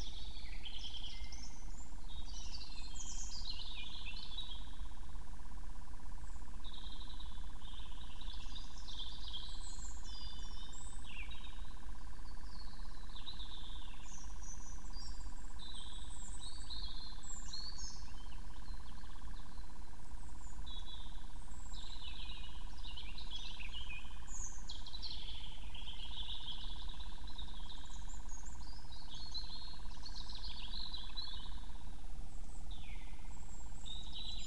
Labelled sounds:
European Nightjar (Caprimulgus europaeus)